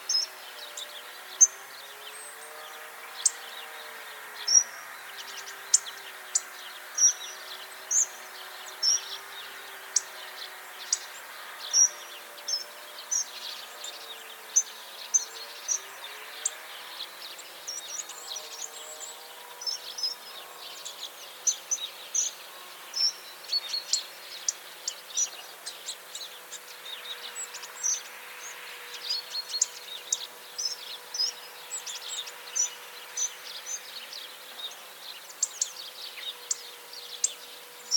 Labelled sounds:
Hawfinch (Coccothraustes coccothraustes)